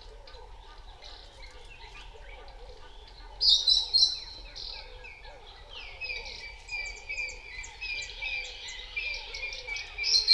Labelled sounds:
Meyer's Parrot (Poicephalus meyeri)
- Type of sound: call